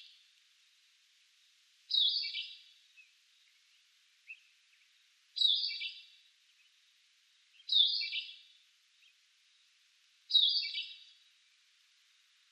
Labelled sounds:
Sulphur-bellied Flycatcher (Myiodynastes luteiventris)
- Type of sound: dawn song